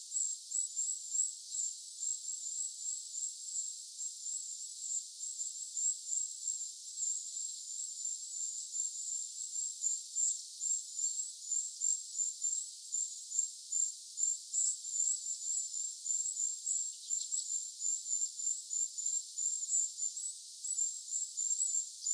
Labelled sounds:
Goldcrest (Regulus regulus)
- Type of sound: call